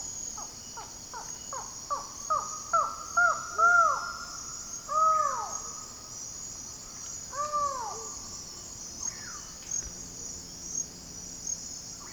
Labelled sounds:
Collared Forest Falcon (Micrastur semitorquatus)
- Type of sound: duet